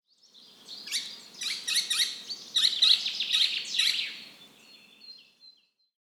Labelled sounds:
Great Spotted Woodpecker (Dendrocopos major)
- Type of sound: call
- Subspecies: poelzami
- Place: Darkesh, Maneh Va Samalqan, North Khorasan Province, Iran
- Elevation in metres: 1800
- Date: 2022-04-30 10:30